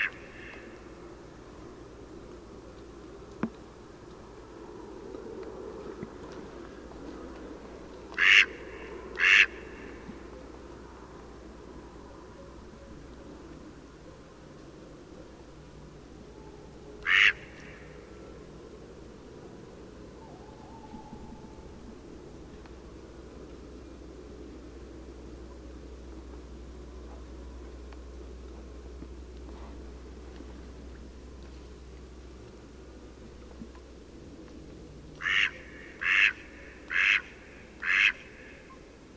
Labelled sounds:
Mallard (Anas platyrhynchos)
- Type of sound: call